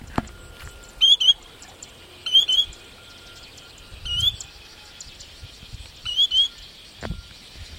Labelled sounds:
Grey-tailed Tattler (Tringa brevipes)
- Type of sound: flight call
- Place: Kin, Okinawa Prefecture, Japan
- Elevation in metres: 20
- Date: 2014-08-23 08:00